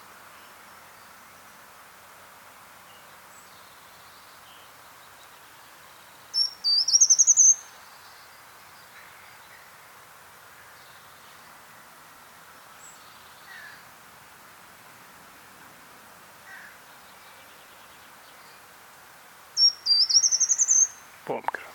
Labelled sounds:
Short-toed Treecreeper (Certhia brachydactyla)
- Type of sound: song